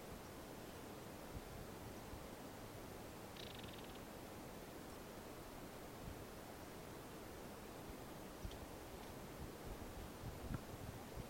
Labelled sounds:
Belted Kingfisher (Megaceryle alcyon)
- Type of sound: flight call